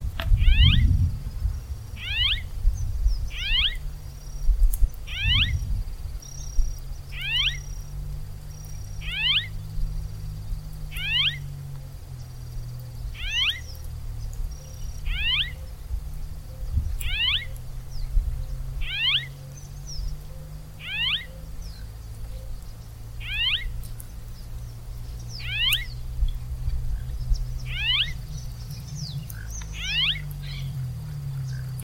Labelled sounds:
Rufous-capped Antshrike (Thamnophilus ruficapillus)
- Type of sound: call
- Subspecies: ruficapillus
- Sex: male
- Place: São Gonçalo do Sapucaí, São Gonçalo do Sapucaí, Minas Gerais, Brazil
- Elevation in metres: 850
- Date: 2015-07-29 07:45
- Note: Respondendo ao playback